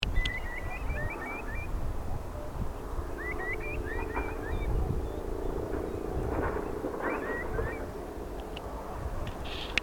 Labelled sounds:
Eurasian Curlew (Numenius arquata)
- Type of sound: call
- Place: Gmina Zator (near Zator), oświęcimski, małopolskie, Poland
- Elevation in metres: 240
- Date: 2015-04-25 15:00